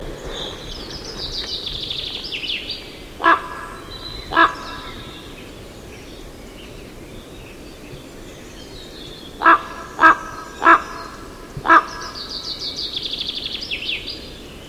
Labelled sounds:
Northern Raven (Corvus corax)
- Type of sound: call
- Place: Sarrance, Pyrénées-Atlantiques, Nouvelle-Aquitaine, France
- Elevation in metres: 850
- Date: 2019-03-21 09:30